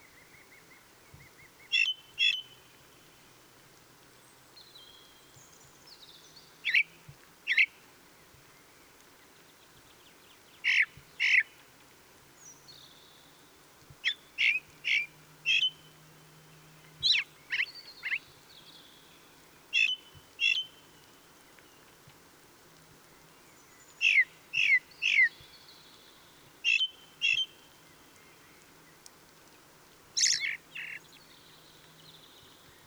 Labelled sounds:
Ring Ouzel (Turdus torquatus)
- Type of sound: song